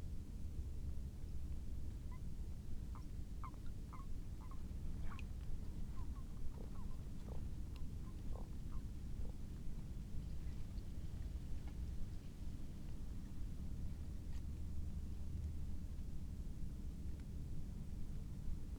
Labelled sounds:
Common Toad (Bufo bufo)
- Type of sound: advertisement call